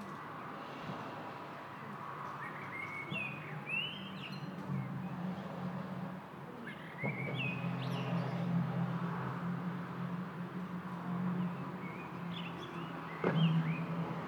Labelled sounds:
Common Blackbird (Turdus merula)
- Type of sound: song